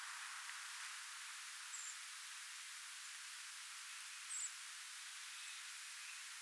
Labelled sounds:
Common Blackbird (Turdus merula)
- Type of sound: call
- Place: Embalse de Selga de Ordás, León, Castilla y León, Spain
- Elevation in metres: 950
- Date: 2023-01-29 10:00